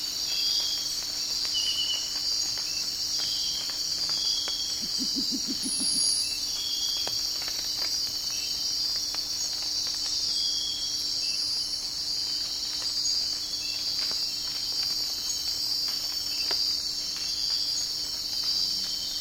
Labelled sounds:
Spectacled Owl (Pulsatrix perspicillata)